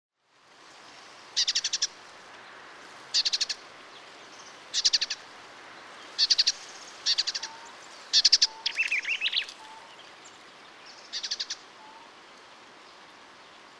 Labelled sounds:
Whistling Cisticola (Cisticola lateralis)
- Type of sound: call, song
- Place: Tujering, Gambia
- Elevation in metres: 20
- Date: 2018-06-19 17:00